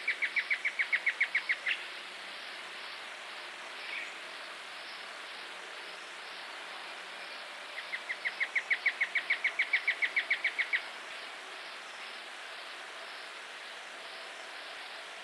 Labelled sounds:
Black-hooded Antwren (Formicivora erythronotos)